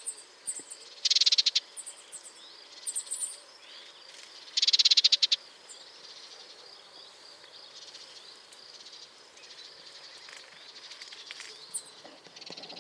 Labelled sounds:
Melodious Warbler (Hippolais polyglotta)